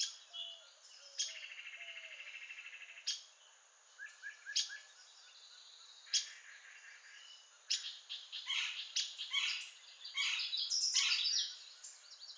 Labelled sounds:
Ladder-backed Woodpecker (Dryobates scalaris)
- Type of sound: call